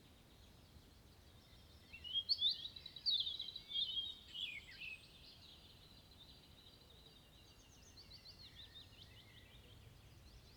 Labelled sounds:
European Robin (Erithacus rubecula)
- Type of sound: song